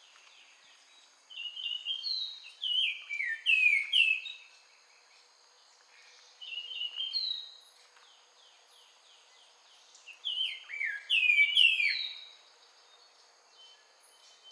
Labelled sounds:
Nava's Wren (Hylorchilus navai)